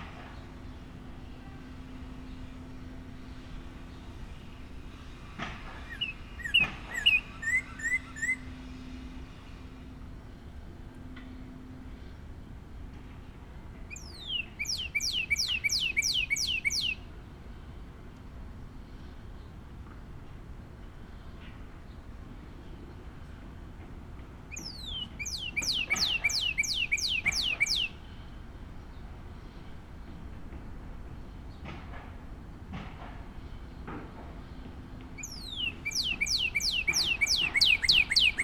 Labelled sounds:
Northern Cardinal (Cardinalis cardinalis)
- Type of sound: song